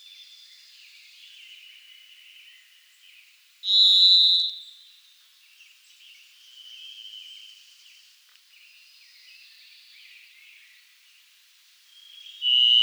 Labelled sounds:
Varied Thrush (Ixoreus naevius)
- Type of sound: song